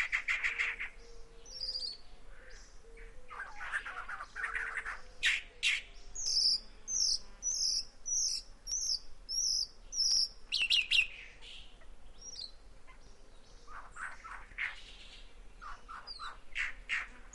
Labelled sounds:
Long-tailed Mockingbird (Mimus longicaudatus)
- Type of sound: song